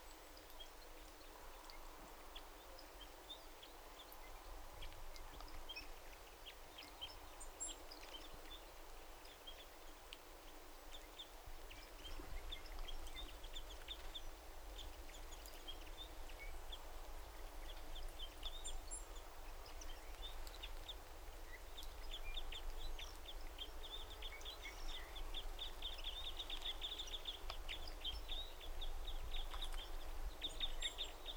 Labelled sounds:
Red Crossbill (Loxia curvirostra)